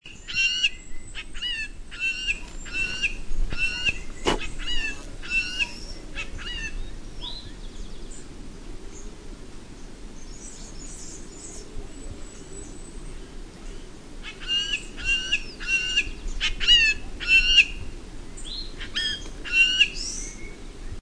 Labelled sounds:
Northern Mountain Cacique (Cacicus leucoramphus)
- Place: Chucho Acha, Peru
- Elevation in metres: 3050
- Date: 2007-05-28